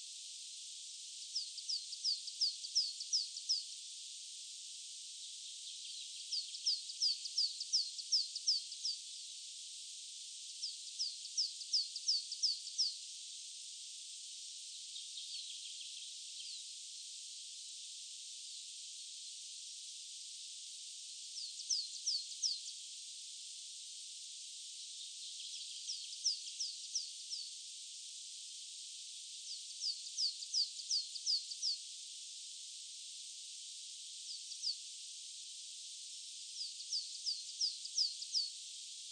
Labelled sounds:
Coal Tit (Periparus ater)
- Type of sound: song